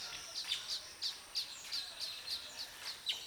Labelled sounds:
Lesser Striped Swallow (Cecropis abyssinica)
- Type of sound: song
- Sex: male
- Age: adult
- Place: Yokadouma, Boumba-et-Ngoko, Région de l'Est, Cameroon
- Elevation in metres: 550
- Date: 2019-03-17 07:00
- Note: Male seen well in front of the hotel in a exposed branch. Recording distance was 5 meters